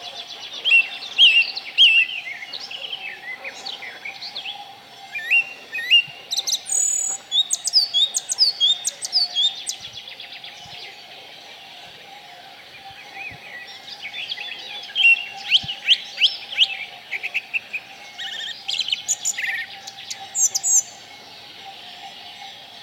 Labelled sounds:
Song Thrush (Turdus philomelos)
- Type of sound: song